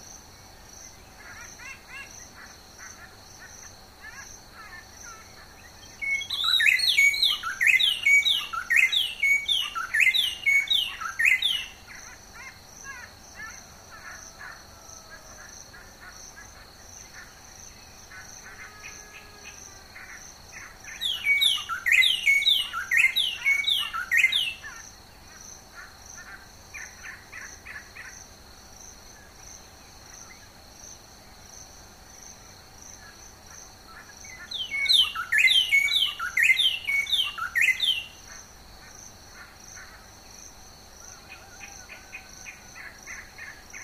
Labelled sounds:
White-browed Robin-Chat (Cossypha heuglini)
- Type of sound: song